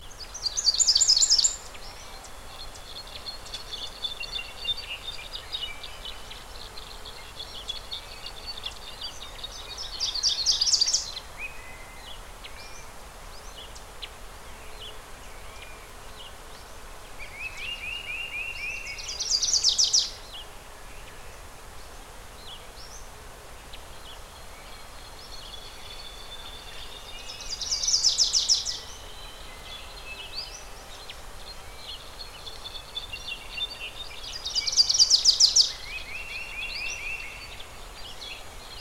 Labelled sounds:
Slate-throated Whitestart (Myioborus miniatus)
- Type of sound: song
- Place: Volcán del Fuego, Jalisco, Mexico
- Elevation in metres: 1200
- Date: 2002-03-26 09:00
- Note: ID certainty 100%. (Archiv. tape 142 side A track 32 seq. A)